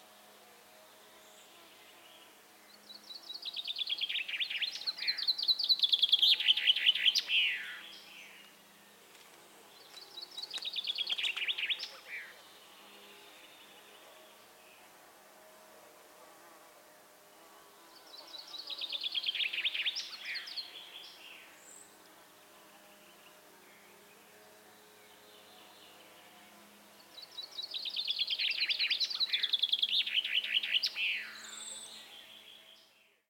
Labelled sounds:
Common Chaffinch (Fringilla coelebs)
- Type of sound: song